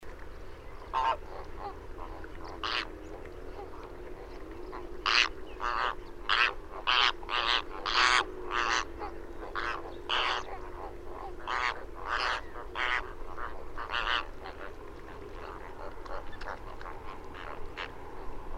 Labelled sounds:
Greater Flamingo (Phoenicopterus roseus)
- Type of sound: call
- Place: Delta de l'Ebre, El Montsià, Catalunya, Spain
- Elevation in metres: 0
- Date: 2019-02-08 17:00
- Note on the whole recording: About 70 individuals in a flock foraging in shallow waters, most of them are juveniles